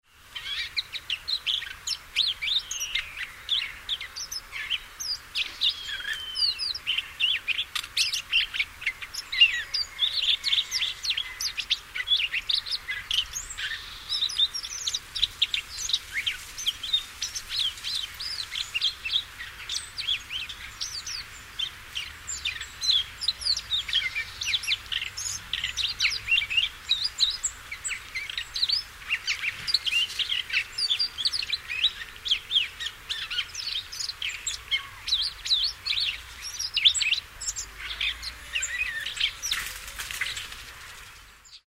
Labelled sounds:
Siberian Rubythroat (Calliope calliope)
- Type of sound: Subsong/plastic song, song
- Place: Hoogwoud, Opmeer, Noord-Holland, Netherlands
- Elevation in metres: 1
- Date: 2016-03-14 08:30